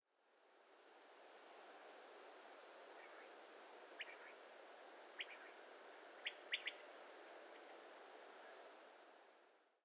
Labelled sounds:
Common Quail (Coturnix coturnix)
- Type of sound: flight call, nocturnal flight call
- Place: Tychy Hetmańska (near Tychy), Tychy, śląskie, Poland
- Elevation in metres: 260
- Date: 2021-06-14 23:42